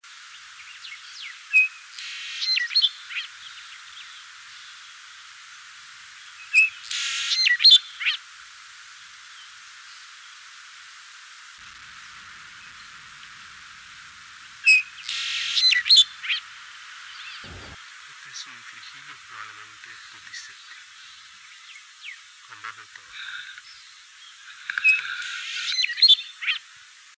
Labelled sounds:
Mourning Sierra Finch (Rhopospina fruticeti)
- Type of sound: song
- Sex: male
- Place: Angosto del Perchel, north of Abra Pampa, Jujuy, Argentina
- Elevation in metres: 3500
- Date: 2005-01-28 10:00
- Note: Songs from one male near irrigation ditch, perched and flying